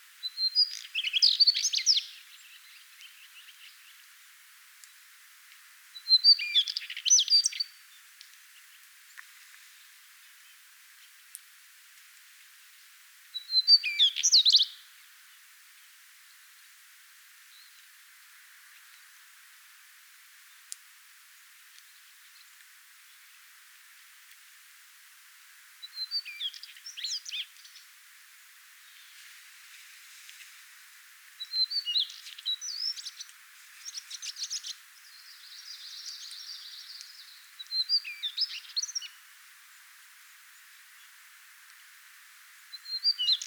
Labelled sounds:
Daurian Redstart (Phoenicurus auroreus)
- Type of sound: song